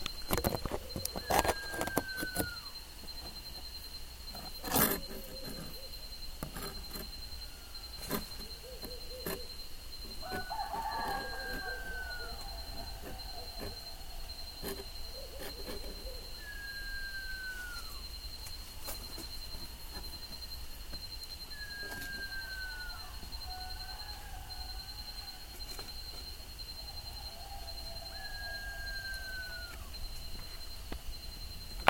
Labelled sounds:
Palawan Frogmouth (Batrachostomus chaseni)
- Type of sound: call
- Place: Lions Cave near Sabang Palawan, Philippines
- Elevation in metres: 30
- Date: 2015-03-21 05:30